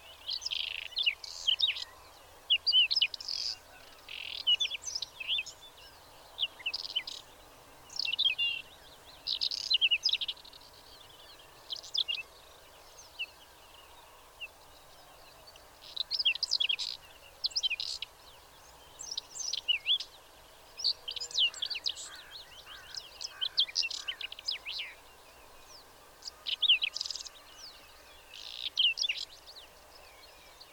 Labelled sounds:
Whinchat (Saxicola rubetra)
- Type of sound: song